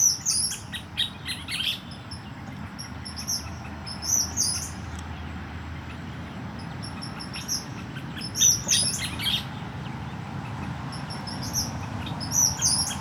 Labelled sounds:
Scissor-tailed Flycatcher (Tyrannus forficatus)